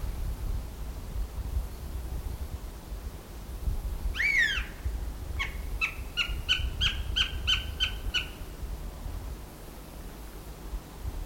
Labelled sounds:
Sichuan Jay (Perisoreus internigrans)
- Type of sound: call